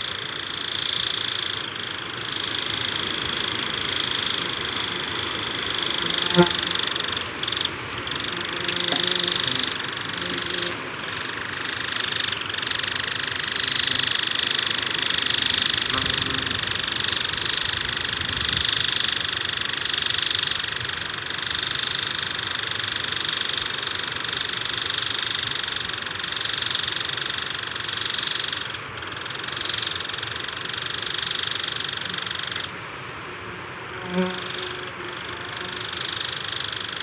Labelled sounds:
Loja Tapaculo (Scytalopus androstictus)
- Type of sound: song